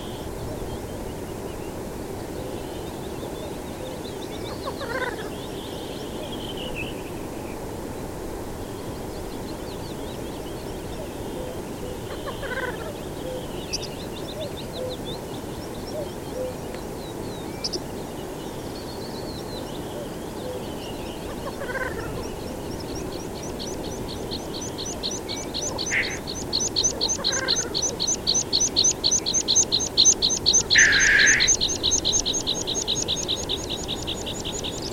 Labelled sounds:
Black Grouse (Lyrurus tetrix)
- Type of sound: song